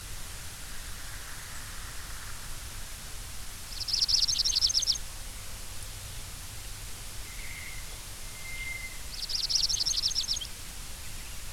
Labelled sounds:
Ochre-breasted Pipit (Anthus nattereri)
- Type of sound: song
- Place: Serra da Canastra, Minas Gerais, Brazil
- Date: 2004-08-03 06:30
- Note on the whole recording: ID certainty 100%. (Archiv. tape 329 side B track 26 seq. B)